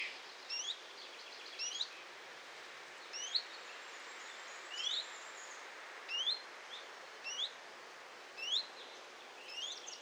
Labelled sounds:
Common Chiffchaff (Phylloscopus collybita)
- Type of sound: call, incurvated call
- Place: Forêt Domaniale de Rambouillet (near Gambaiseuil), Yvelines, Île-de-France, France
- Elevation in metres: 170
- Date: 2020-06-27 12:00